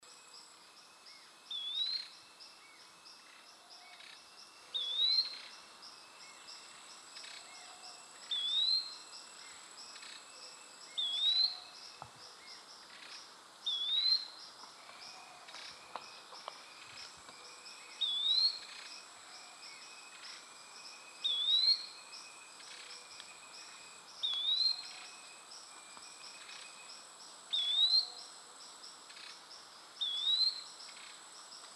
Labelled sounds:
Eastern Wood Pewee (Contopus virens)
- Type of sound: call
- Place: Rio Chandless, Parque Estadual Chandless, Manoel Urbano, Acre, Brazil
- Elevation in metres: 190
- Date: 2008-02-16 9:50
- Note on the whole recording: DCB 601-16